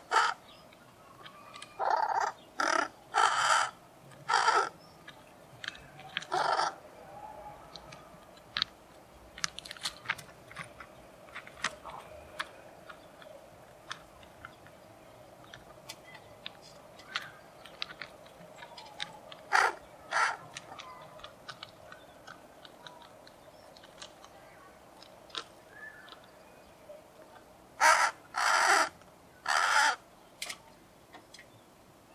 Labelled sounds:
Hooded Crow (Corvus cornix)